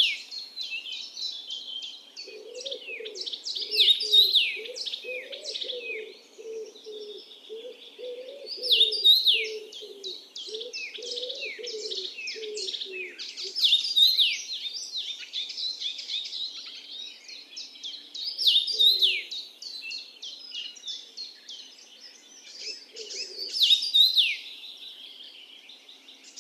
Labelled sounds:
Common Rosefinch (Carpodacus erythrinus)
- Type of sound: song